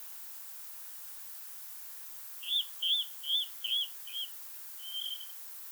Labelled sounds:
Water Rail (Rallus aquaticus)
- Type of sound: nocturnal flight call
- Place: Arrondissement Brugge (near Brugge), West-Vlaanderen, Vlaams Gewest, Belgium
- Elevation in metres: 10
- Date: 2024-04-12 02:30